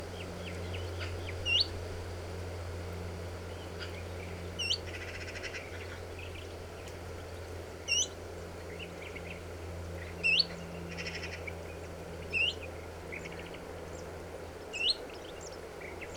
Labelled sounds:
Willow Warbler (Phylloscopus trochilus)
- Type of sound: call
- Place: Hyères, Var, Provence-Alpes-Côte d'Azur, France
- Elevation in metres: 0
- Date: 2020-04-30 16:56